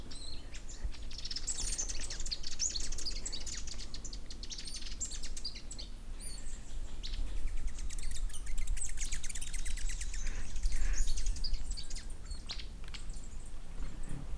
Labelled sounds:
Superciliaried Hemispingus (Thlypopsis superciliaris)
- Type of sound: song
- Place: Guasca, Cundinamarca. Reserva Biológica Encenillo, Colombia
- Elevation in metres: 3000
- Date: 2016-01-09 09:00